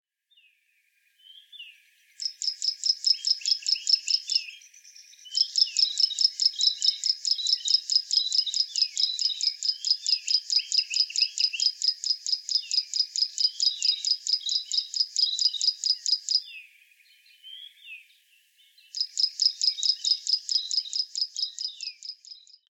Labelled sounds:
Black-chested Prinia (Prinia flavicans)
- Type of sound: call
- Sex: male
- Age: adult
- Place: City of Matlosana (near Klerksdorp), Southern DC, North West, South Africa
- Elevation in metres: 1400
- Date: 2021-11-13 05:30
- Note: Bird calling along well wooded rocky hillside. Some recorder noise nose reduced